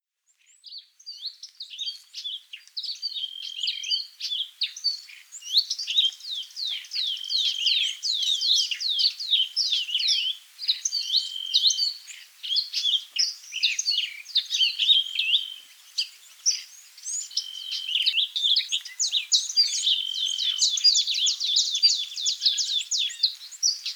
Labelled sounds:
White-fronted Black Chat (Oenanthe albifrons)
- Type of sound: song
- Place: Killy, Foni Bintang Karenal, Gambia
- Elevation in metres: 30
- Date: 2022-02-07 11:08